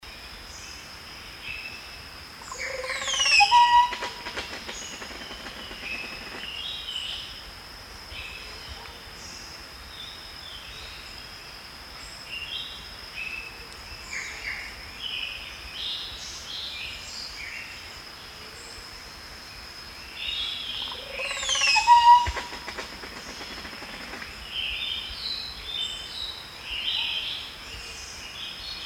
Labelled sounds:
Crested Oropendola (Psarocolius decumanus)
- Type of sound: song
- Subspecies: melanterus
- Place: Magdalena: San Lorenzo ridge, Sierra Nevada de Santa Marta, Colombia
- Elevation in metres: 1580
- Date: 2007-02-07 14:50
- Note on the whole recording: Humid forest. Krabbe (2008) cut 1. Tape reference: B 306-320